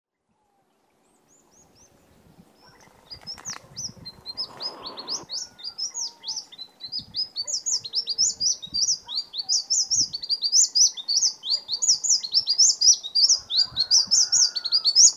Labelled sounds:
Spectacled Whitestart (Myioborus melanocephalus)
- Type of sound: song
- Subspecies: ruficoronatus
- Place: Lagunas de Manú, Saraguro, Loja, Ecuador
- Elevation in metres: 3400
- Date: 2013-11-05 17:30